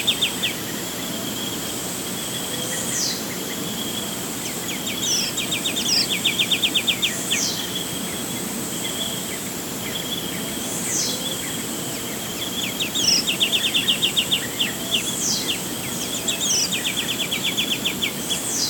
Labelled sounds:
White-winged Becard (Pachyramphus polychopterus)